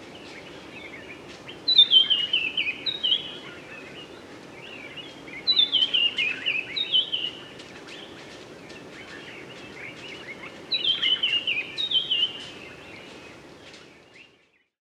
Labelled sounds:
White-browed Scrub Robin (Cercotrichas leucophrys)
- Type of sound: song